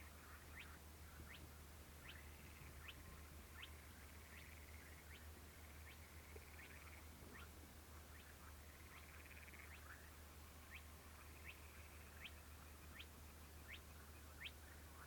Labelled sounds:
Spotted Crake (Porzana porzana)
- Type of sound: song